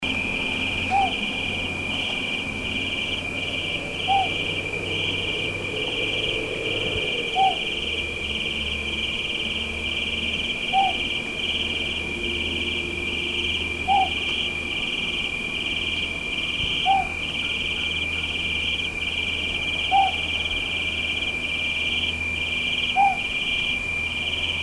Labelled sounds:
Long-whiskered Owlet (Xenoglaux loweryi)
- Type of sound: song
- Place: ACP Abra Patricia-Alto Nieva, San Martín, Peru
- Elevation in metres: 2330
- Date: 2008-05-19 18:28
- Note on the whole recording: It's mainly thanks to Frank's persistance that we saw this bird, as I was nearly ready to give up after camping for two nights 3 km into the forest and not finding it despite good weather and pulling all-nighters. Amazingly we finally saw it only 50 meters from the great new lodge run by ECOAN at Abra Patricia. Full moon, clear skies (though it started raining hard 45 minutes later). The bird responded to playback of Dan Lane's tape of a captive bird. Behaved like any other owl responding well to playback